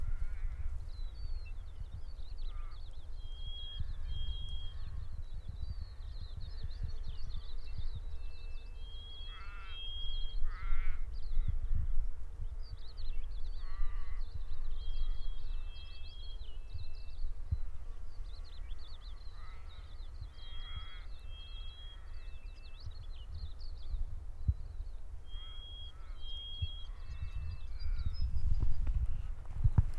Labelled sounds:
Little Grassbird (Poodytes gramineus)
- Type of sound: call
- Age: adult
- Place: Loccota, Flinders Council, Tasmania, Australia
- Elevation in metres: 20
- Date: 2023-09-01 11:00
- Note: Typical two-note call. Calling from low coastal scrub